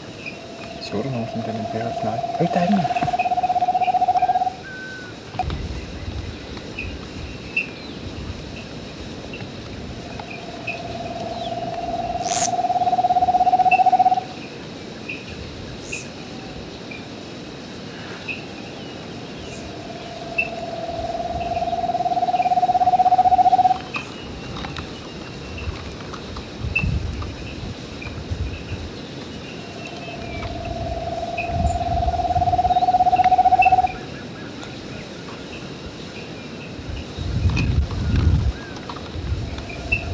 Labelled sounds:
Undulated Antpitta (Grallaria squamigera)
- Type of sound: song